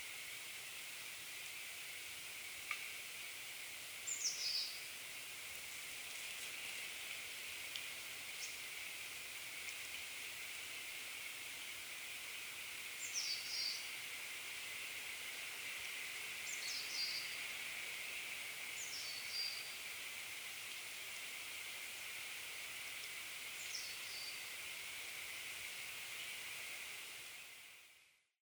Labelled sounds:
Boreal Chickadee (Poecile hudsonicus)
- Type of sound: call